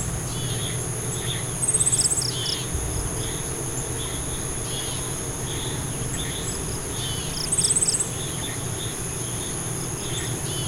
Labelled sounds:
Elegant Tit (Pardaliparus elegans)
- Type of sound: call